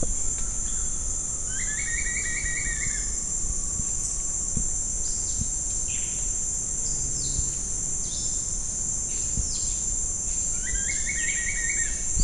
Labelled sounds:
Bright-rumped Attila (Attila spadiceus)
- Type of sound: song
- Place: Inkaterra Guides Field Station, Tambopata, Madre de Dios, Peru
- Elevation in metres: 200
- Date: 2019-08-31 08:00